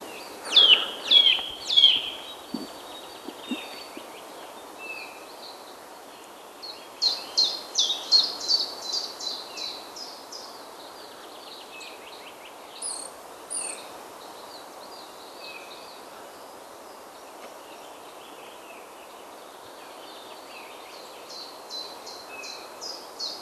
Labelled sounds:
Eurasian Nuthatch (Sitta europaea)
- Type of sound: song
- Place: Siebentischwald, Augsburg, Bavarian Swabia, Bavaria, Germany
- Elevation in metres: 500
- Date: 2014-03-25 09:30
- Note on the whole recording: in mixed forest - song at beginning and end